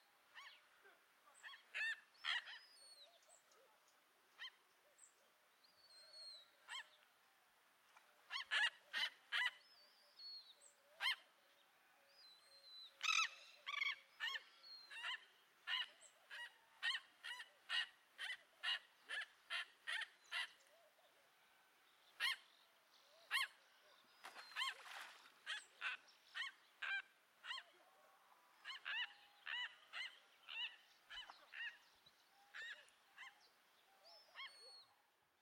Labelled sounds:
Royal Tern (Thalasseus maximus)
- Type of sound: call
- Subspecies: albididorsalis
- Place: Simal, Fatick, Senegal
- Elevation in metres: 10
- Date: 2015-05-24 07:30
- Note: Two birds flying around, fishing